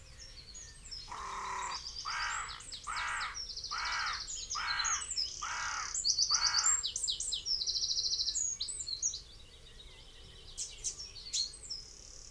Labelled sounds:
Willow Warbler (Phylloscopus trochilus)